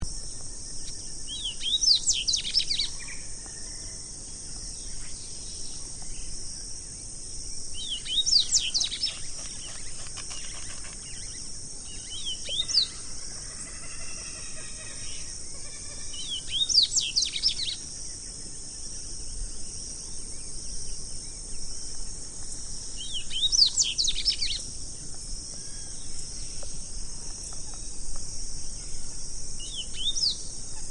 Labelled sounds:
Double-collared Seedeater (Sporophila caerulescens)
- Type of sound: song
- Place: Reserva Ecológica de Guapi Açu (REGUA), RJ, Brazil
- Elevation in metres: 30
- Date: 2011-11-15 09:20
- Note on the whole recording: Extended cut of a lengthy song bout. Bird was about 3m off the ground in a short tree in a recently replanted area. Recorded from a footpath that winds around wetlands